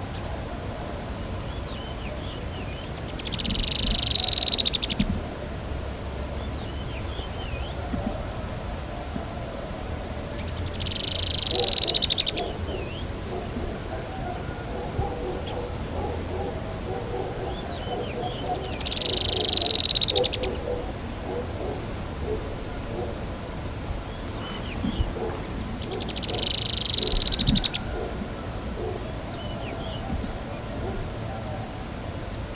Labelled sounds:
Rusty-vented Canastero (Asthenes dorbignyi)